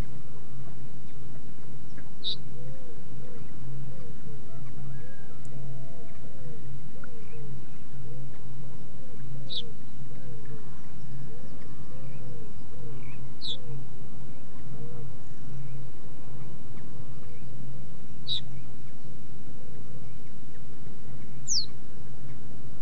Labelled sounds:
Common Reed Bunting (Emberiza schoeniclus)